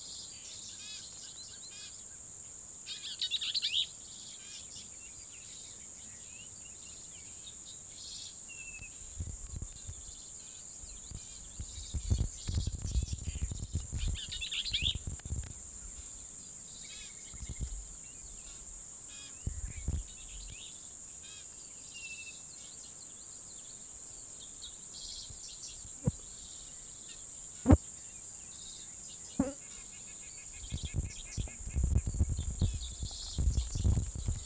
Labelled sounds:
Bell's Vireo (Vireo bellii)